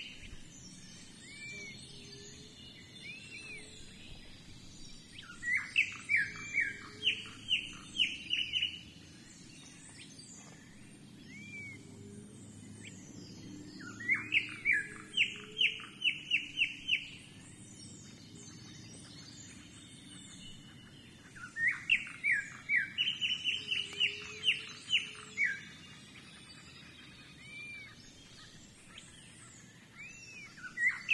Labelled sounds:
Clay-colored Thrush (Turdus grayi)
- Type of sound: song
- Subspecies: grayi
- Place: Paraiso Azul, Guatemala
- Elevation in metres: 1800
- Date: 2011-04-09 06:00
- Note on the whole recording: Pine-oak forest